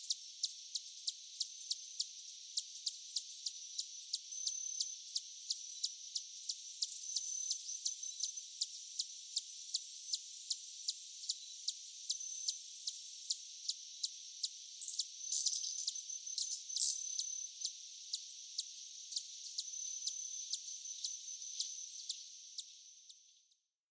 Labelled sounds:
Little Woodstar (Chaetocercus bombus)
- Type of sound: call, song
- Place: Copalinga Lodge (Zamora - Zamora Chinchipe), Ecuador
- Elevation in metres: 950
- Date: 2014-12-31 17:00
- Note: call/song? of perched immature male